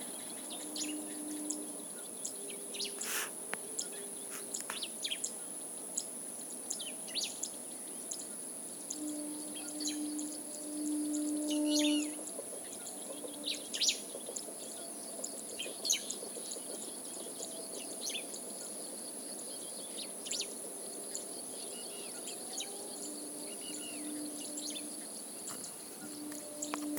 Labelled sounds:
Bristled Grassbird (Schoenicola striatus)
- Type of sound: song